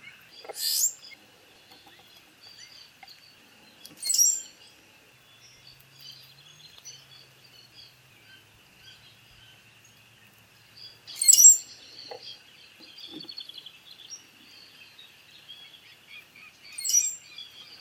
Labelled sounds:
Screaming Cowbird (Molothrus rufoaxillaris)
- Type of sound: call, song
- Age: adult
- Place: Taquaral de Goiás, Taquaral de Goiás, Goiás, Brazil
- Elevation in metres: 750
- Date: 2022-11-15 8:49
- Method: in the hand